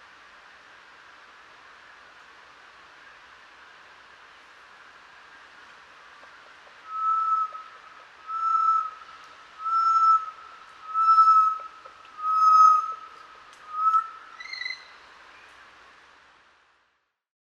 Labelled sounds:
Grey-headed Bushshrike (Malaconotus blanchoti)
- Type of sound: song
- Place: Awash National Park, Ethiopia
- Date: 2015-12-05 9:00